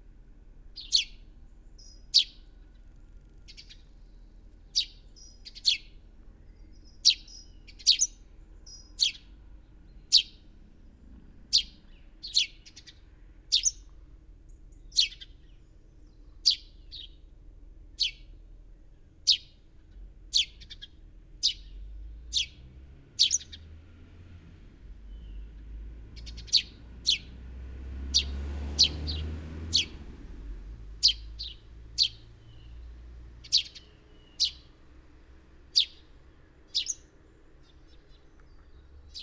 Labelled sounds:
Eurasian Tree Sparrow (Passer montanus)
- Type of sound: call